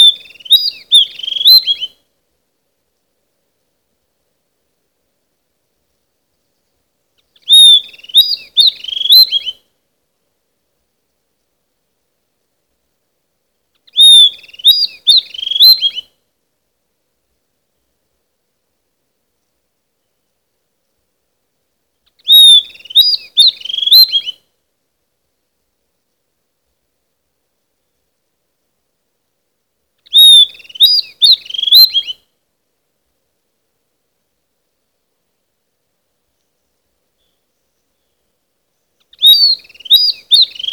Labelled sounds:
Southern Antpipit (Corythopis delalandi)
- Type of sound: song